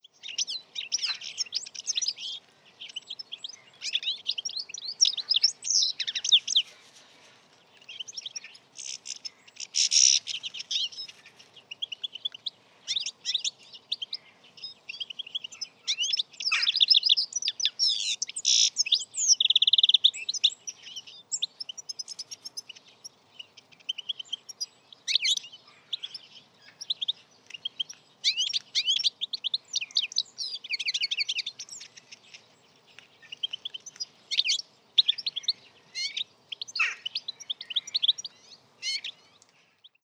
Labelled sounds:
European Goldfinch (Carduelis carduelis)
- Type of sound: song
- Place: Umeå stad, Västerbottens län, Sweden
- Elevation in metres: 10
- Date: 2022-02-23 13:00